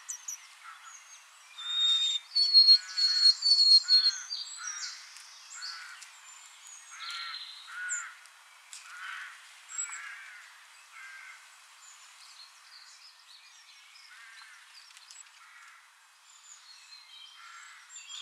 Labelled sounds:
White-throated Sparrow (Zonotrichia albicollis)
- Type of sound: song